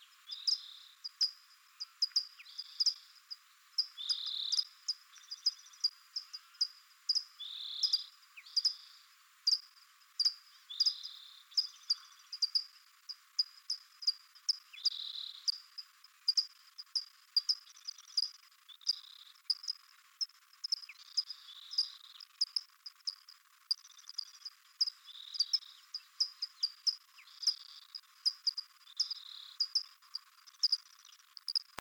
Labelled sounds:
California Towhee (Melozone crissalis)
- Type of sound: call